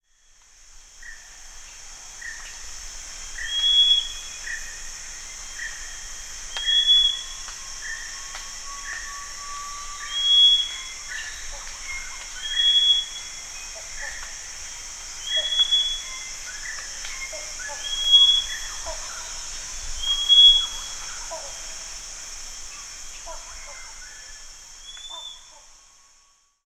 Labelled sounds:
Rufous-winged Philentoma (Philentoma pyrhoptera)
- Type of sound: song
- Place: Danum Valley, Sabah, Borneo, Malaysia
- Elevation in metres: 300